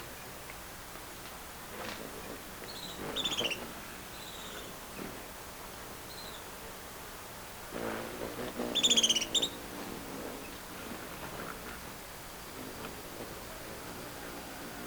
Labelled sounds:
White-booted Racket-tail (Ocreatus underwoodii)
- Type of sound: song
- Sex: male
- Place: Alto Bonito, Cañón del río Barbas, Vereda Cruces, Filandia, Quindío, Colombia
- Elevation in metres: 1850
- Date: 2009-06-24 08:10
- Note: PJCC005B_1818